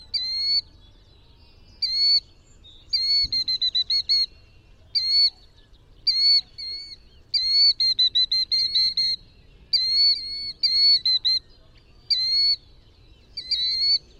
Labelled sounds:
Killdeer (Charadrius vociferus)
- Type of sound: alarm call
- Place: Ciénegas del Lerma, México, Mexico
- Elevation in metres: 2600
- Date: 2015-06-21 10:00